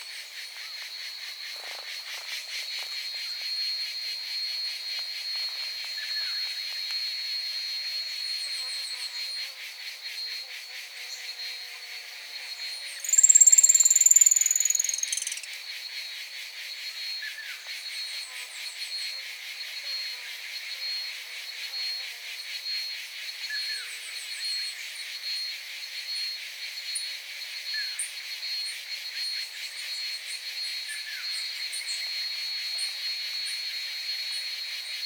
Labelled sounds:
Olivaceous Piculet (Picumnus olivaceus)
- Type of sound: song